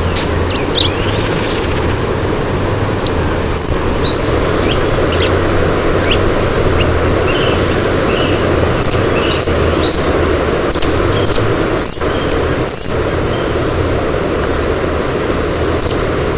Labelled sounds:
Scaly-breasted Hummingbird (Phaeochroa cuvierii)
- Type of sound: song